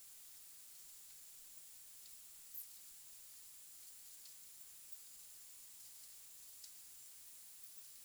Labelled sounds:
Common Black Mastiff Bat (Molossus rufus)
- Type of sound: social call
- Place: Finca 63, Puntarenas Province, Costa Rica
- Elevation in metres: 30
- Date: 2023-06-02 17:30
- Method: roosting
- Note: Bats were on a building's ceiling. Recordings were made right underneath the area where bats were roosting. Species was confirmed by capturing bats as they exited the roost. Bats started to exit the roost at 17:50